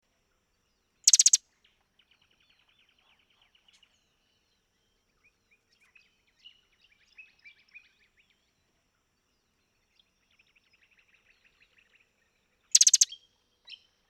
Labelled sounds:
New Caledonian Thicketbird (Cincloramphus mariae)
- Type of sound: call
- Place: Col des Rousettes, France
- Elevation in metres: 400
- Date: 2015-12-19 11:45
- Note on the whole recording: calls from a pair of birds moving low in dense undergrowth in open forest, in response to playback from XC311914